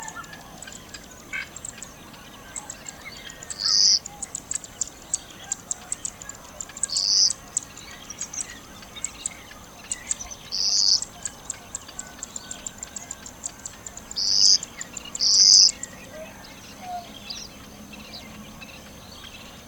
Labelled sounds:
Baikal Bush Warbler (Locustella davidi)
- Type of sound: song
- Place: Lat Krabang, Thailand
- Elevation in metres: 0
- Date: 2020-04-15 07:00